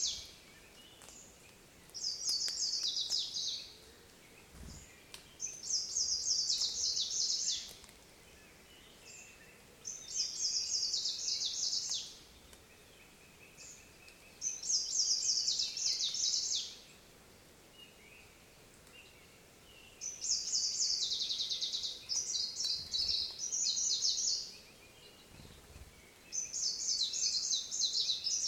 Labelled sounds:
Greenish Warbler (Phylloscopus trochiloides)
- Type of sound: song